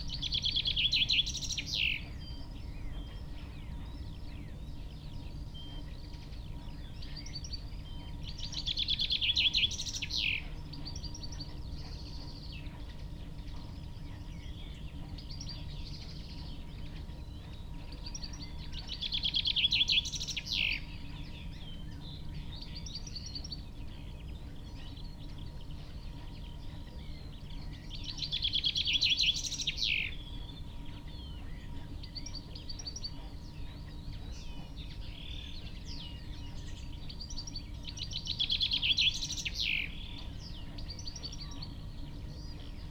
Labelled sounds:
Common Chaffinch (Fringilla coelebs)
- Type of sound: song